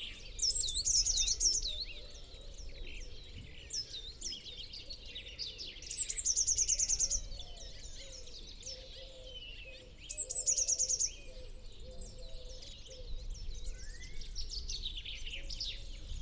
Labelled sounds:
Coal Tit (Periparus ater)
- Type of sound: call